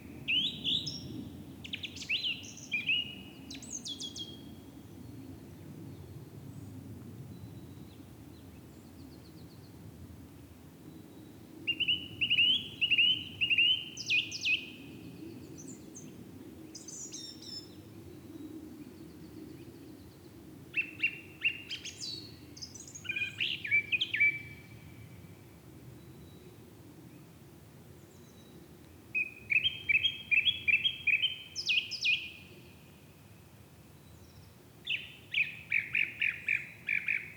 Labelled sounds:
Song Thrush (Turdus philomelos)
- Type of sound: song